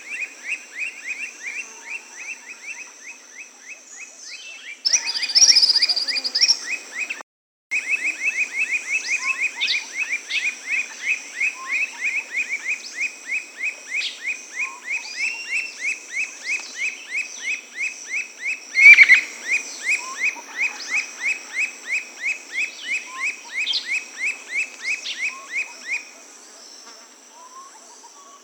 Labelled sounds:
Black-breasted Puffbird (Notharchus pectoralis)
- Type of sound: song